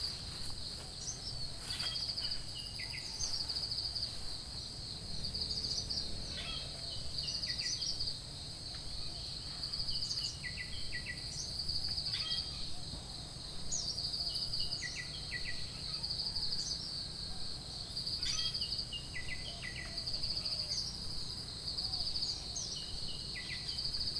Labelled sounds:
Pin-striped Tit-Babbler (Mixornis gularis)
- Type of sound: song
- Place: Small forest fragment near to the camp of Laos university, tropical forestry excursion 2018 Vientiane Prefecture, Laos
- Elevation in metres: 220
- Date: 2018-10-31 08:30